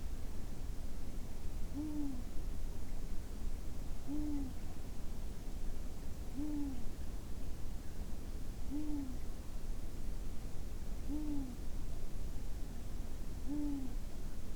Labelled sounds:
Long-eared Owl (Asio otus)